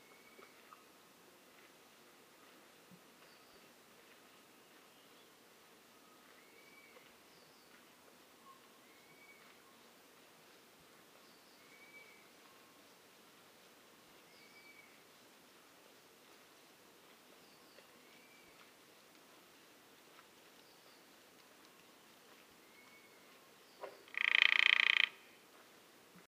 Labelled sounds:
Ladder-backed Woodpecker (Dryobates scalaris)
- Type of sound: drumming